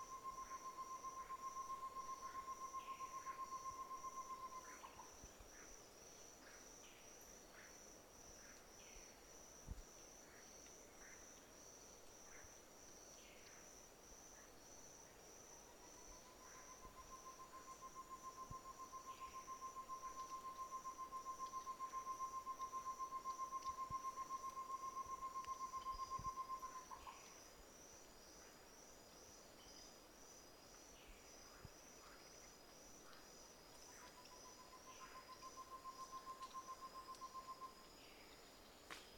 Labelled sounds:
Short-tailed Antthrush (Chamaeza campanisona)
- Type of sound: song